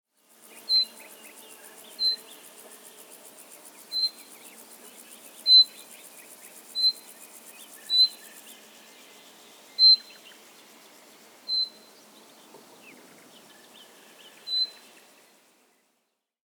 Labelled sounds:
Common Nightingale (Luscinia megarhynchos)
- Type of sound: call
- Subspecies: africana
- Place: Darkesh, Maneh Va Samalqan, North Khorasan Province, Iran
- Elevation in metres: 1200
- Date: 2022-04-29 13:20